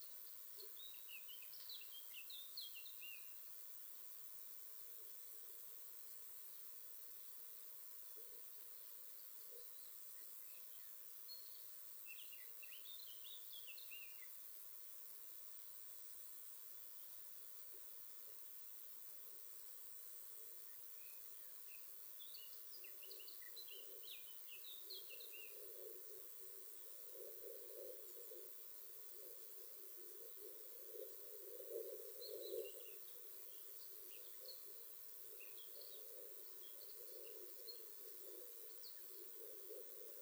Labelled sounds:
Eurasian Blackcap (Sylvia atricapilla)
- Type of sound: song